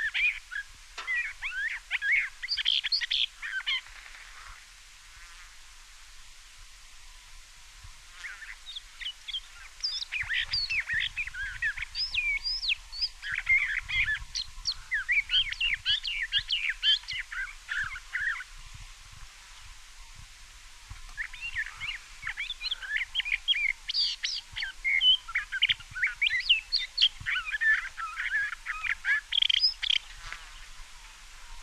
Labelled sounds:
Bendire's Thrasher (Toxostoma bendirei)
- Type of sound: song